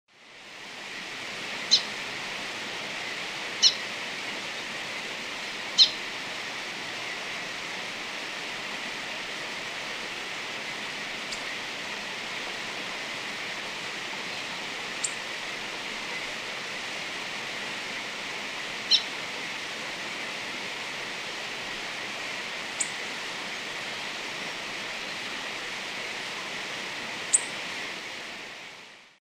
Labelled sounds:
Orange-bellied Euphonia (Euphonia xanthogaster)
- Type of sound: call, calls
- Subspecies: quitensis
- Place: Esmeraldas: El Cristal Alto, Río Pachamama valley, Ecuador
- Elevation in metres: 1250